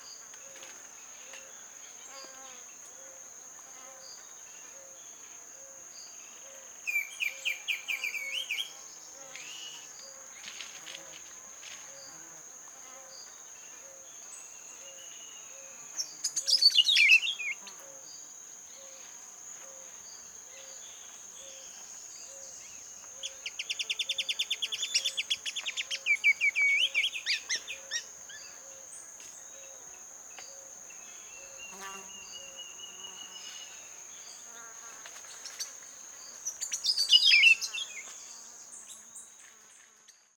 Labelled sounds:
Buff-throated Saltator (Saltator maximus)